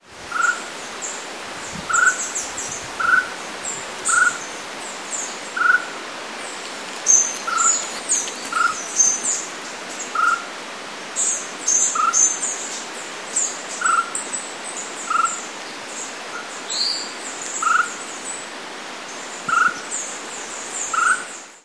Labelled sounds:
Rufous-tailed Antthrush (Chamaeza ruficauda)
- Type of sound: call
- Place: São Francisco Xavier, São José dos Campos, São Paulo state, Brazil
- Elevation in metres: 1300
- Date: 2013-08-23 09:00
- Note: Bird call in the forest